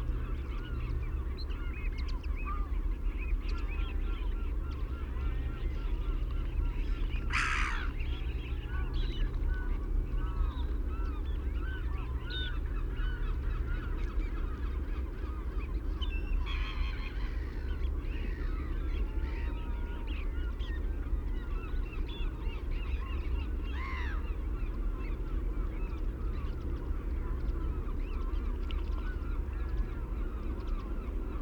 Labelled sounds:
Black-headed Gull (Chroicocephalus ridibundus)